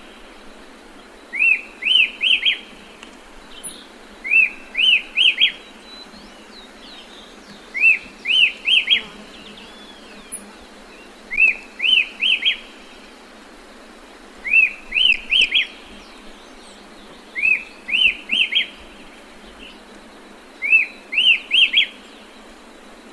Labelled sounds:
Rufous-tailed Attila (Attila phoenicurus)